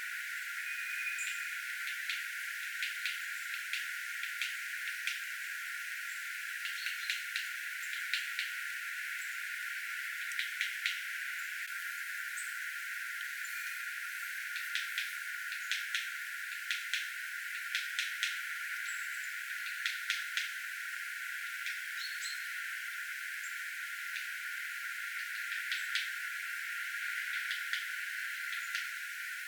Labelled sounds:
Eurasian Nuthatch (Sitta europaea)
- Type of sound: splits wood nut (córylus avellána) on oak crust